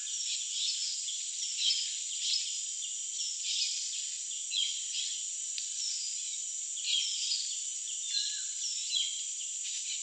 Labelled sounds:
Asian Glossy Starling (Aplonis panayensis)
- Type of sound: call